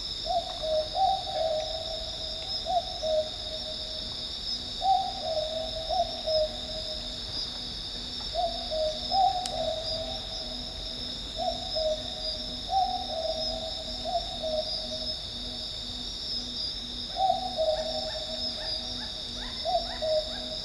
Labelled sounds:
Australian Boobook (Ninox boobook)
- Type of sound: song